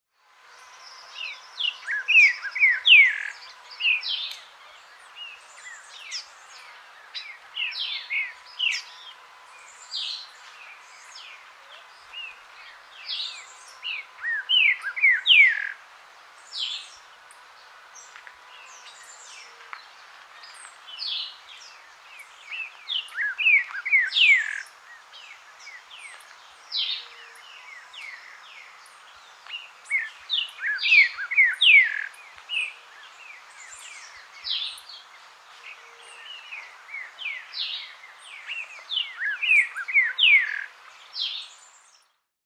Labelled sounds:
Streaked Saltator (Saltator striatipectus)
- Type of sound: song
- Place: Jaén area, Cajamarca, Peru
- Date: 2007-12-26 15:45
- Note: ID certainty 100%. (Archiv. tape 522 side A track 80 seq. A)